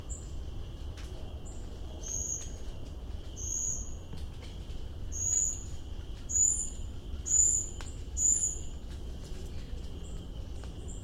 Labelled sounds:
Yellow-olive Flatbill (Tolmomyias sulphurescens)
- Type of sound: song
- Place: Ixhuatlan del Sureste, Veracruz, Mexico
- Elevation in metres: 30
- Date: 2015-09-20 08:00